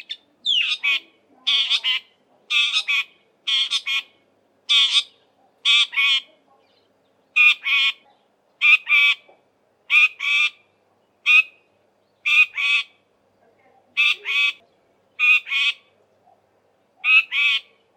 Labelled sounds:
Southern Fiscal (Lanius collaris)